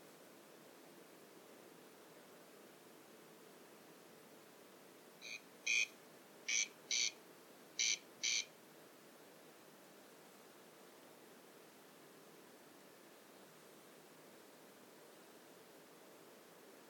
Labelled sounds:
Corn Crake (Crex crex)
- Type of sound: song